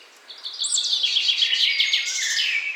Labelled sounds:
Marsh Tit (Poecile palustris)
- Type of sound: begging call
- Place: Ville-d'Avray, Hauts-de-Seine, Île-de-France, France
- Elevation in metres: 150
- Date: 2019-05-18 13:00